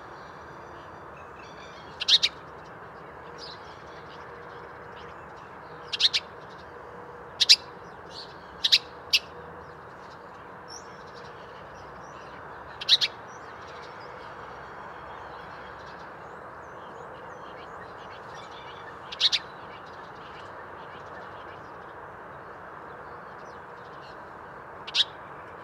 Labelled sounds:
House Sparrow (Passer domesticus)
- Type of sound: call